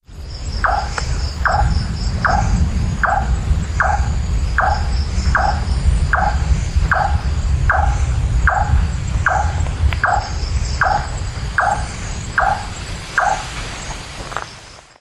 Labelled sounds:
Large-tailed Nightjar (Caprimulgus macrurus)
- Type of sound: song
- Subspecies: bimaculatus
- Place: Pulau Ubin, Singapore
- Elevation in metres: 0
- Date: 2012-02-11 20:30